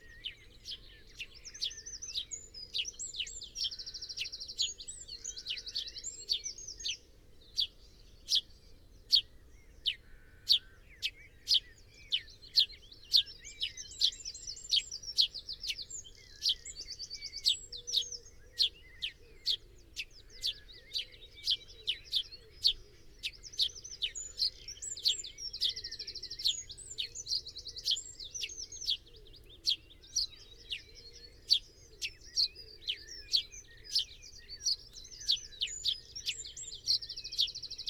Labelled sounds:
Eurasian Tree Sparrow (Passer montanus)
- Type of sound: call